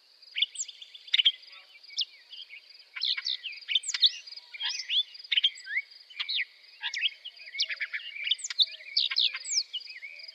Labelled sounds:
Hooded Oriole (Icterus cucullatus)
- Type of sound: dawn song